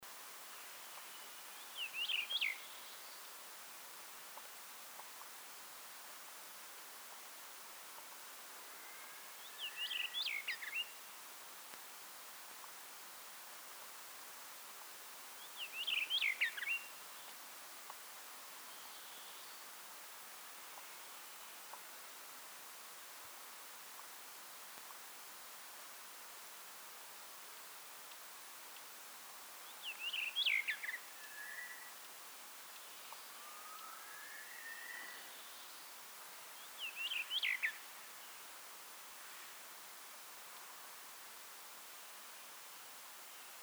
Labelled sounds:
Common Rock Thrush (Monticola saxatilis)
- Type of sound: song
- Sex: male
- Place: Baga Bogt, Baruunbayan-Ulaan, Övörkhangai, Mongolia
- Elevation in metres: 2300
- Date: 2019-05-29 05:51